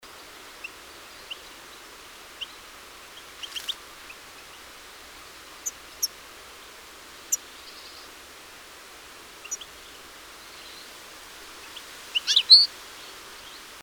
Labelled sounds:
European Goldfinch (Carduelis carduelis)
- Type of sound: call
- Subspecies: carduelis
- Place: Warszawa (near Warsaw), Warszawa, Masovian Voivodeship, Poland
- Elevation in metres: 80
- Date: 2013-02-26 14:50